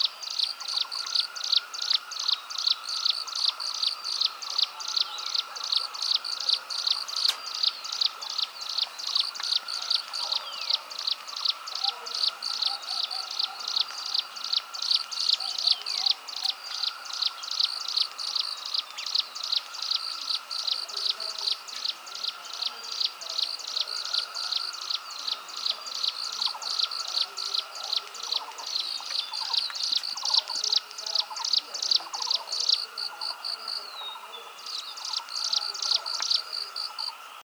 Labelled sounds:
Striped Prinia (Prinia striata)
- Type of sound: song